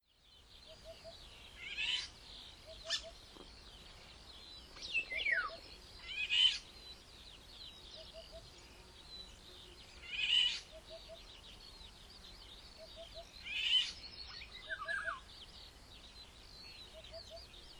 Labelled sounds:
Eurasian Golden Oriole (Oriolus oriolus)
- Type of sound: alarm call, call, song
- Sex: female, male
- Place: Gmina Sośnie (near Cieszyn), Ostrów Wielkopolski County, Greater Poland Voivodeship, Poland
- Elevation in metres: 160
- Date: 2015-06-26 06:54
- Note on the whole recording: At least 3 birds attacked Hoopoe and intensely callled